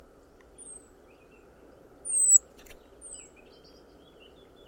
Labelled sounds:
Common Blackbird (Turdus merula)
- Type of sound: flight call
- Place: Hyères, Var, Provence-Alpes-Côte d'Azur, France
- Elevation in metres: 0
- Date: 2017-11-07 08:00